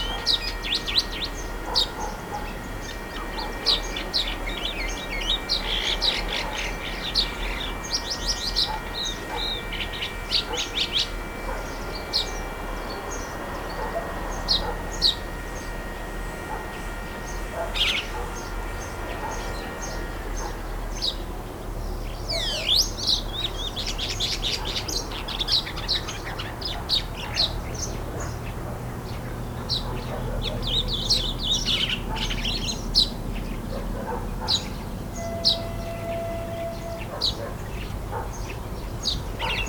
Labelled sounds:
Daurian Starling (Agropsar sturninus)